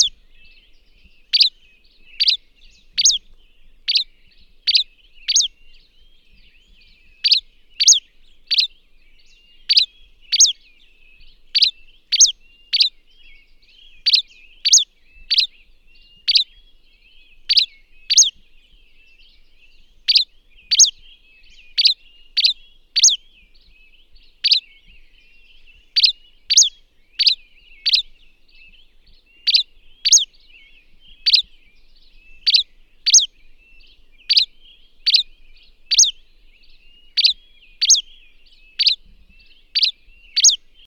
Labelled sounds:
Buff-breasted Flycatcher (Empidonax fulvifrons)
- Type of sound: dawn song